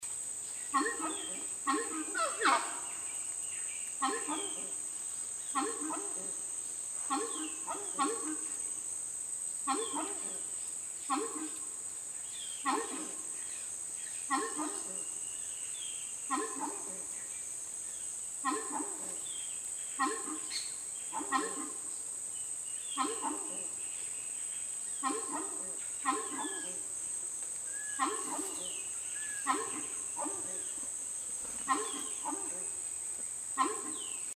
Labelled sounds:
Horned Screamer (Anhima cornuta)
- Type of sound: call
- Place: Caño Lagunilla - Morelia, Caquetá, Colombia
- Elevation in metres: 240
- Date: 2021-01-16 08:00